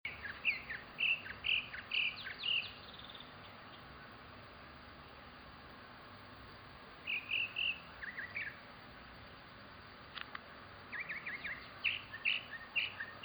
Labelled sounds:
Tropical Mockingbird (Mimus gilvus)
- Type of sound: song
- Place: Chachagši, Narino, Colombia
- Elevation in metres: 1900
- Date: 2014-04-18 10:00
- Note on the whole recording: Matorral cerca al Aeropuerto Departamental Antonio Nariño - Municipio de Chachagui